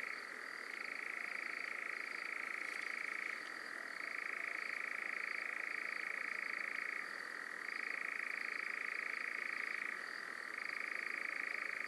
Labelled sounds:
European Nightjar (Caprimulgus europaeus)